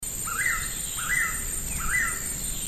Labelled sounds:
Blue-winged Pitta (Pitta moluccensis)
- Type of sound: song
- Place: KSNP; Kuala Selangor, Selangor, Malaysia
- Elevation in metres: 10
- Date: 2016-03-07 15:30